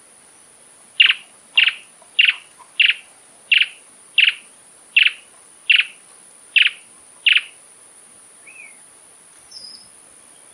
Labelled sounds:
Rusty-backed Antwren (Formicivora rufa)
- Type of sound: song
- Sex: male
- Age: adult
- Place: Santa Rita do Novo Destino, Goiás, Chácara Jayrson, Brazil
- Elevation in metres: 500
- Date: 2022-06-10 10:54